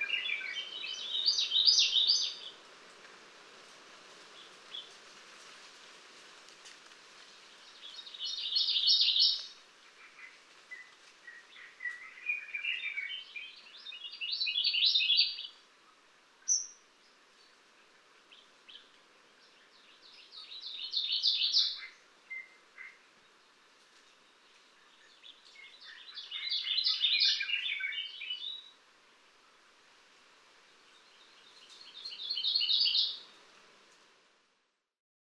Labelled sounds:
Laura's Woodland Warbler (Phylloscopus laurae)
- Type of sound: song